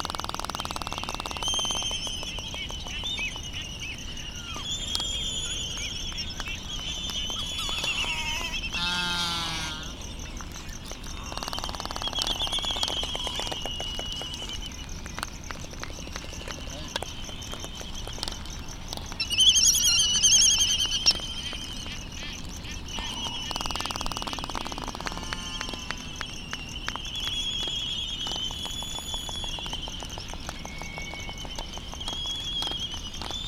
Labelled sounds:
Laysan Albatross (Phoebastria immutabilis)